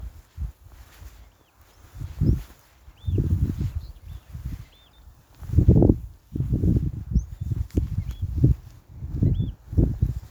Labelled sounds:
Eurasian Oystercatcher (Haematopus ostralegus)
- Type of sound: call, flight call
- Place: St. Catherine's Point, Isle of Wight, England, United Kingdom
- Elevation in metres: 20
- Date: 2021-03-19 10:30